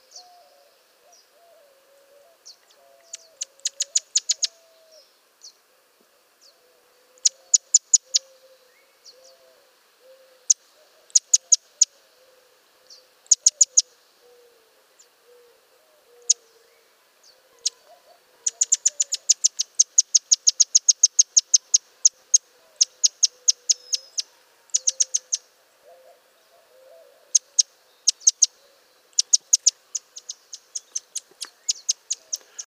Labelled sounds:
Verdin (Auriparus flaviceps)
- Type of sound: call